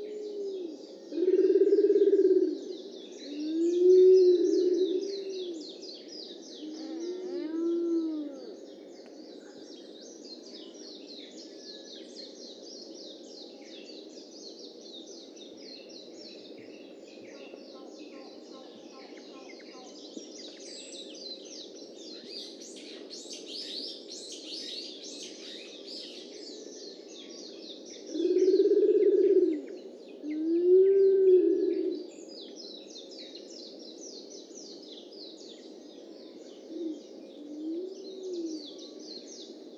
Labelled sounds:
Japanese Wood Pigeon (Columba janthina)
- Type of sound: song